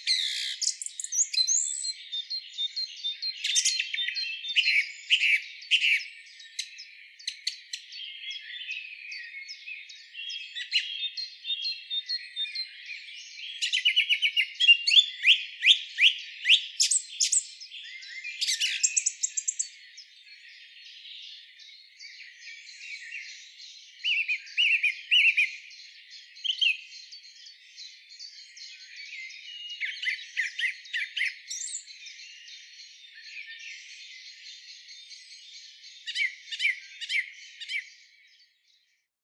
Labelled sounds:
Song Thrush (Turdus philomelos)
- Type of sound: song